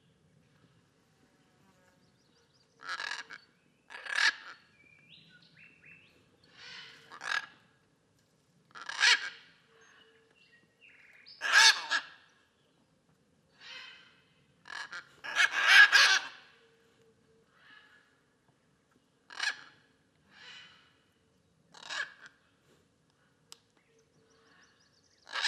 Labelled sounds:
Military Macaw (Ara militaris)
- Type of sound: call